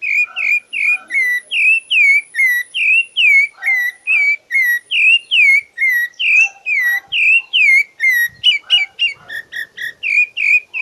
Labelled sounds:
Rufous-bellied Thrush (Turdus rufiventris)
- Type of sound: song